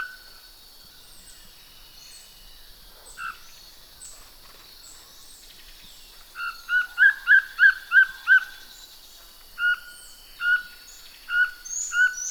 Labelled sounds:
Wing-barred Piprites (Piprites chloris)
- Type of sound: song